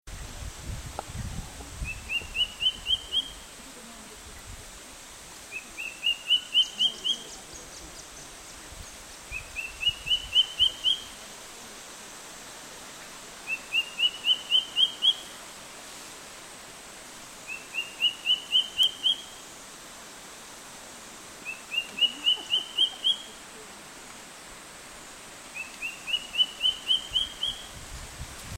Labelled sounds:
Square-tailed Drongo-Cuckoo (Surniculus lugubris)
- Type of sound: song
- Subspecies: brachyurus
- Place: Palawan; near Sabang, Philippines
- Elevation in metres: 150
- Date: 2010-04-21
- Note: Previously published on AVoCet as AV10863. Certainty: 100%. ID determined by: not specifically indicated; recordist normally sees birds recorded and indicates if any question. GPS: estimate from Google Earth